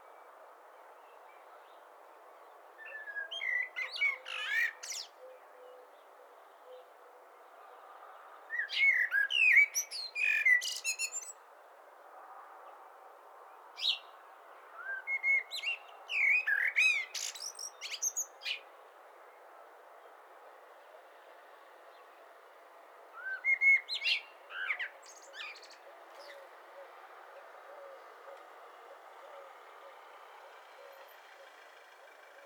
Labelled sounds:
Common Blackbird (Turdus merula)
- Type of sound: song